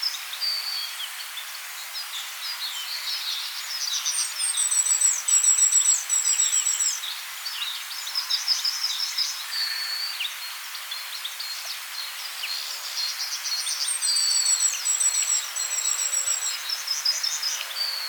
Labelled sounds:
Great Tit (Parus major)
- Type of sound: song